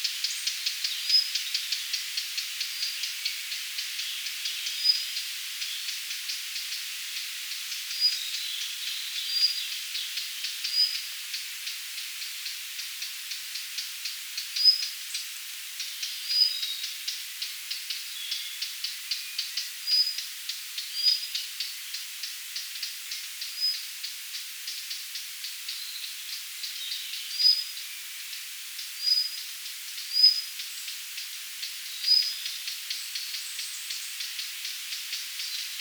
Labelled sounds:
Collared Flycatcher (Ficedula albicollis)